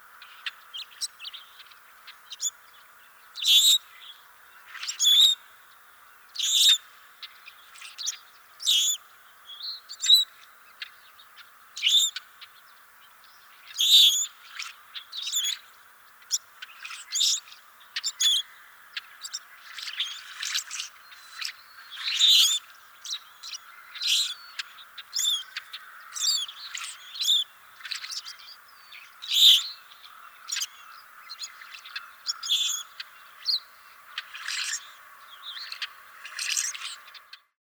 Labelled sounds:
Brewer's Blackbird (Euphagus cyanocephalus)